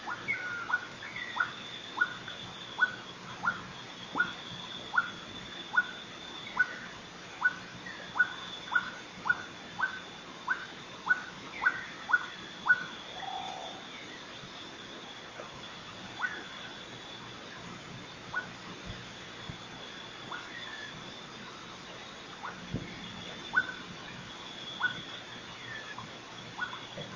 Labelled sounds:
Pauraque (Nyctidromus albicollis)
- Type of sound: calls? song?